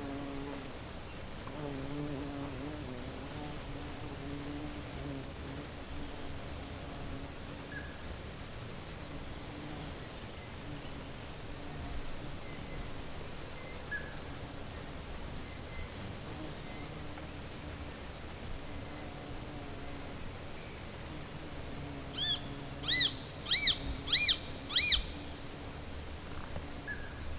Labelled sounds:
Roadside Hawk (Rupornis magnirostris)
- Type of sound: song